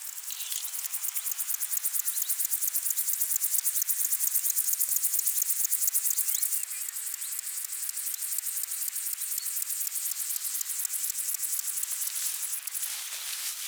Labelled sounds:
Chorthippus apricarius
- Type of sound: calling song
- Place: Arrondissement de Gap (near Orcières), Hautes-Alpes, Provence-Alpes-Côte d'Azur, France
- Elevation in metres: 1600
- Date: 2021-08-11 19:00